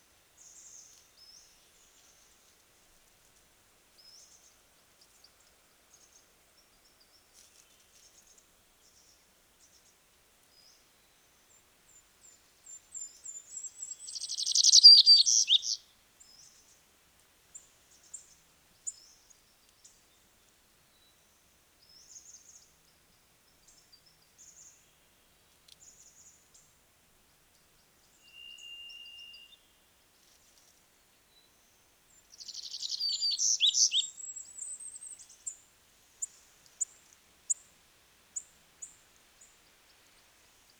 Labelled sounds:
Hermit Warbler (Setophaga occidentalis)